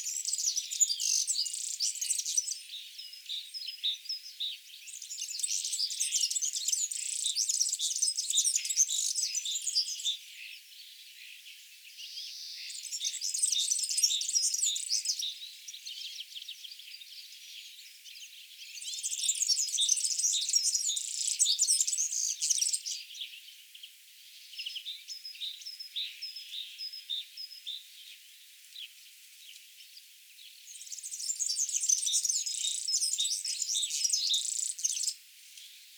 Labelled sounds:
European Serin (Serinus serinus)
- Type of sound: song